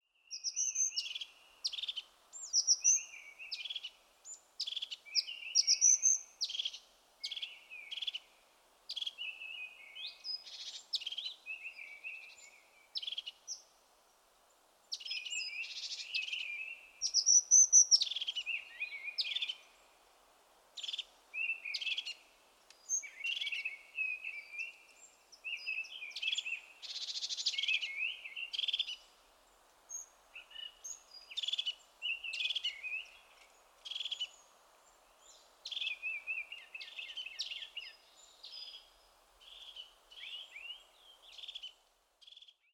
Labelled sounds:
European Crested Tit (Lophophanes cristatus)
- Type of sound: call
- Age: adult
- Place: La Moraña (near Arévalo), Ávila, Castilla y León, Spain
- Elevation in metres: 850
- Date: 2021-02-07 13:00
- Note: Bird perched on the branch of a pine. Habitat: island forest of Pinus pinea, Pinus pinaster and Quercus ilex. Background: Turdus viscivorus